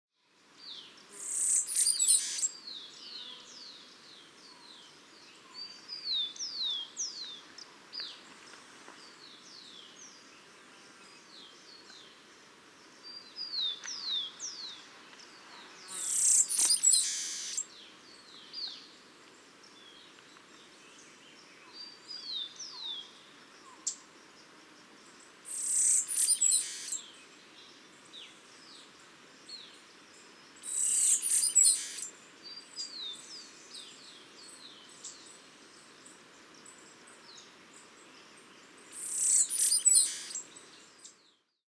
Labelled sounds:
Slaty Finch (Haplospiza rustica)
- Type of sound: song
- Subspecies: uniformis
- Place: Sendero los Quetzales (Cerro Punta side), Panama
- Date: 2015-03-02 12:00